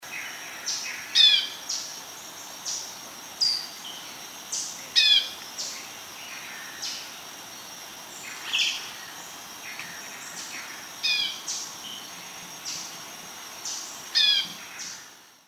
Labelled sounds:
Orange-bellied Euphonia (Euphonia xanthogaster)
- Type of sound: call
- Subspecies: xanthogaster
- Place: Boa Nova, BA - wet forest, Brazil
- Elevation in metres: 825
- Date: 1999-05-11 09:53
- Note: Humid forest. Male. This is Call A in our DVD-ROM 'Birds of Brazil'